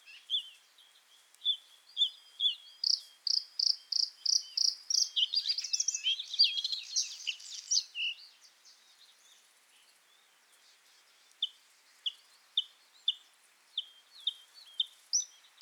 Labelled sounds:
Bluethroat (Luscinia svecica)
- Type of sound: song